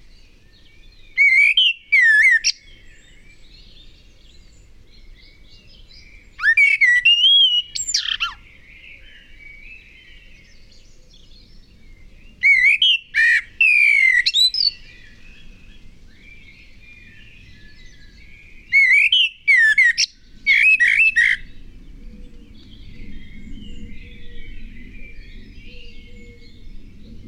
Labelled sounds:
Common Blackbird (Turdus merula)
- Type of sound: song